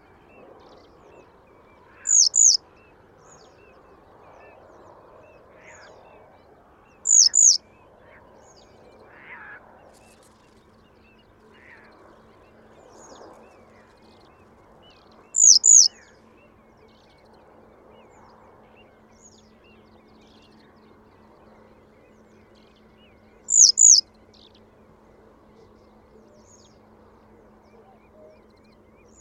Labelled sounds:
Western Yellow Wagtail (Motacilla flava)
- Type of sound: song